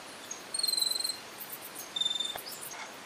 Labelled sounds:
Chestnut-crowned Becard (Pachyramphus castaneus)
- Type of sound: song
- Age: adult
- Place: Estrada Ribeirão do Tigre, Rio dos Cedros, Santa Catarina, Brazil
- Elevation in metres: 650
- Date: 2022-05-14 7:43